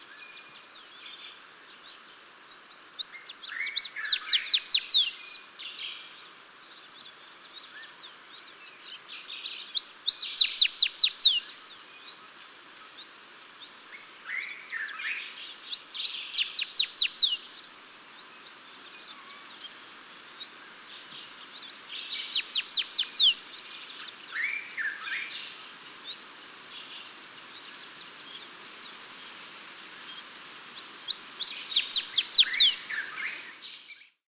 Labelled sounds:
Striped Pipit (Anthus lineiventris)
- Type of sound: song